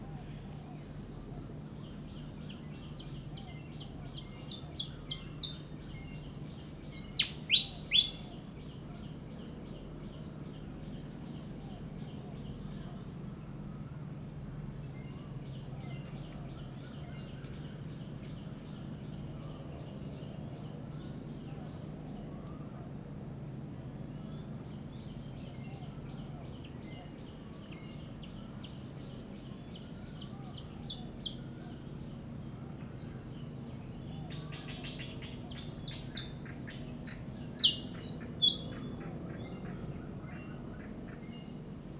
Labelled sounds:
Malaysian Pied Fantail (Rhipidura javanica)
- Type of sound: song
- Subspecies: longicauda
- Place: Bang Kachao, Samut Prakan, Thailand
- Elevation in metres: 0
- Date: 2016-02-24 08:14